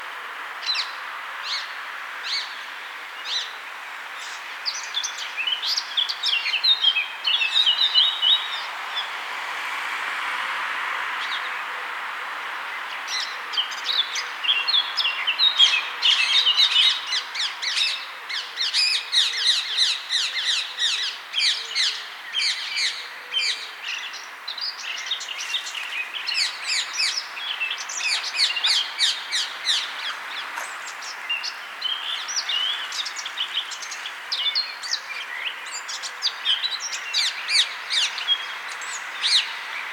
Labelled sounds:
Rose-ringed Parakeet (Psittacula krameri)
- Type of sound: call, flight call
- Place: Hesse (near Wiesbaden), Darmstadt, Hessen, Germany
- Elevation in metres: 120
- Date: 2017-06-06 09:30
- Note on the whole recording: calls of a group of birds, mostly given when perched, in parts when flying